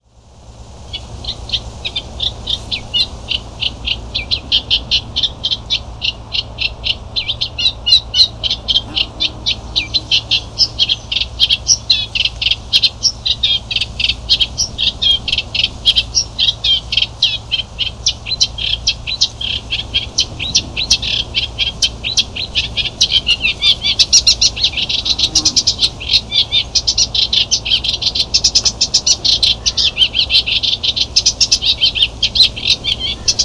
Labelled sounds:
Eurasian Reed Warbler (Acrocephalus scirpaceus)
- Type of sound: call, song
- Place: Corigliano-Rossano, Province of Cosenza, Calabria, Italy
- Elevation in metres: 0
- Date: 2023-05-22 14:09